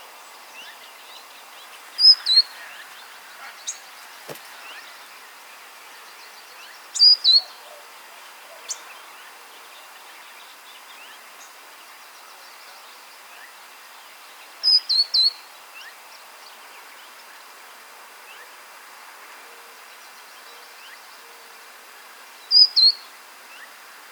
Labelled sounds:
Verdin (Auriparus flaviceps)
- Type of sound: song
- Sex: male
- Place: Lincoln Park Atturbury Wash (near Tucson), Pima County, Arizona, United States
- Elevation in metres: 850
- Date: 2021-04-29 15:00
- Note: Warm, sunny day. native trees and shrubs, Sonoran Desert. Bird was up in a tree